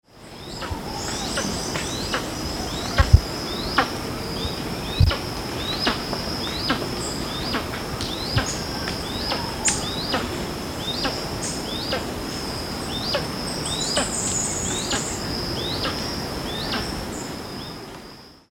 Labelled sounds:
Sickle-winged Guan (Chamaepetes goudotii)
- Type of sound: call
- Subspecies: fagani
- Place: Carchi: Chilma, Ecuador
- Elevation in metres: 2335
- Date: 2002-02-11 08:05